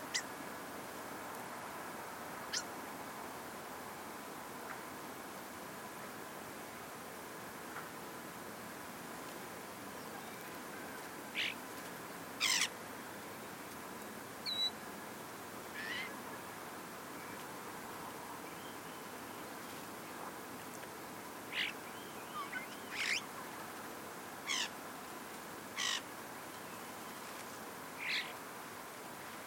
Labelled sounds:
Common Starling (Sturnus vulgaris)
- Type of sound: song